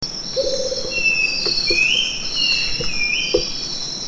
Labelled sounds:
Brown-winged Schiffornis (Schiffornis turdina)
- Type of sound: song
- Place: RPPN Estação Veracel, Porto Seguro, Bahia, Brazil
- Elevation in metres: 90
- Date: 2015-08-22 07:00
- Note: FCF01494 - Fonoteca Casa da Floresta